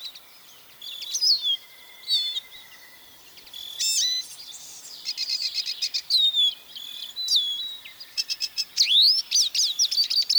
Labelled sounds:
Lesser Goldfinch (Spinus psaltria)